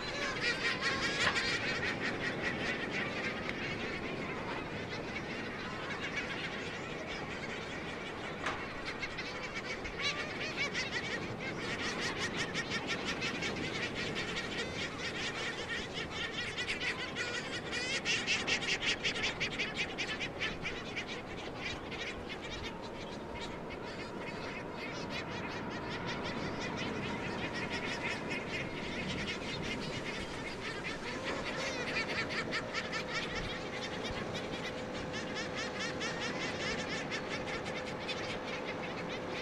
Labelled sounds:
Heermann's Gull (Larus heermanni)
- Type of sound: call